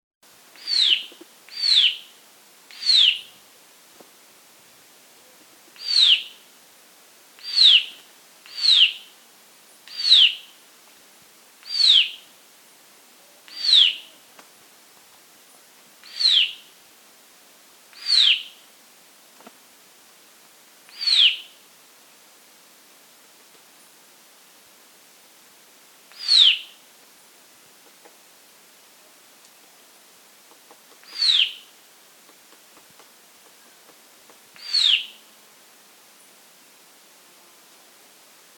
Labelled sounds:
Turquoise Jay (Cyanolyca turcosa)
- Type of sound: call
- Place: Tandayapa Valley, Pichincha, Ecuador
- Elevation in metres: 2250
- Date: 2001-02-12 08:30